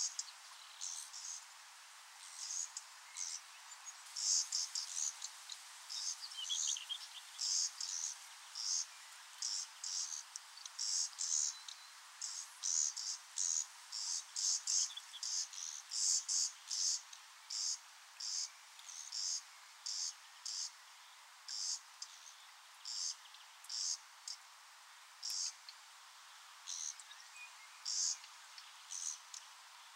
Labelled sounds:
Whinchat (Saxicola rubetra)